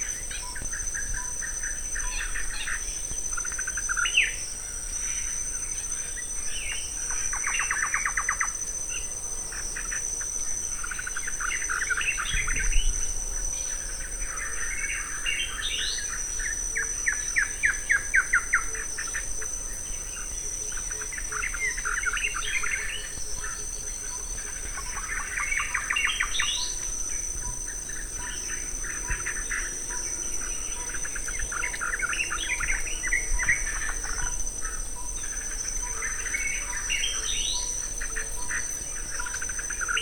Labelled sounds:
Western Nicator (Nicator chloris)
- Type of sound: song